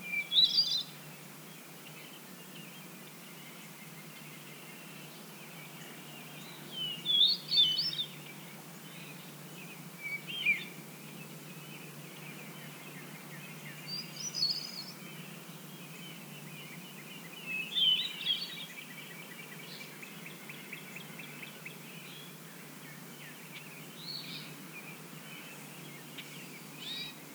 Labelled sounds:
Hermit Thrush (Catharus guttatus)